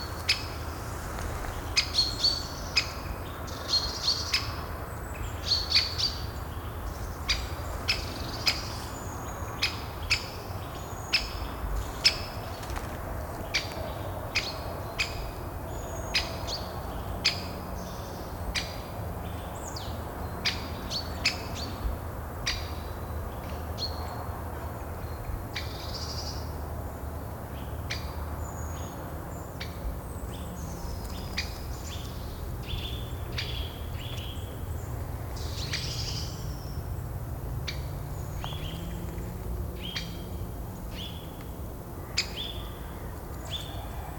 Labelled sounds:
Great Spotted Woodpecker (Dendrocopos major)